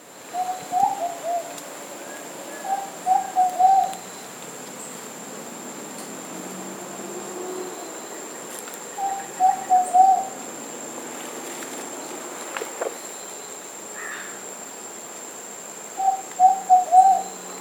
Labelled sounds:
Short-billed Pigeon (Patagioenas nigrirostris)
- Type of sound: song
- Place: Carara, Puntarenas, Costa Rica
- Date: 2019-01-07 14:05